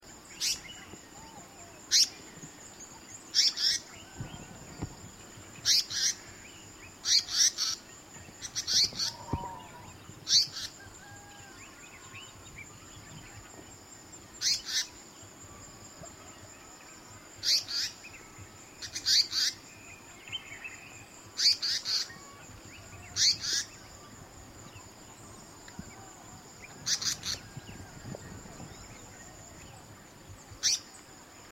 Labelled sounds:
African Paradise Flycatcher (Terpsiphone viridis)
- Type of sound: call
- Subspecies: restricta
- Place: Gwassi Hills (eastern foothills), Nyanza, Kenya
- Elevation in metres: 1250
- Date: 2015-10-26 16:30
- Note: Male bird calling while foraging from near ground level in small shrub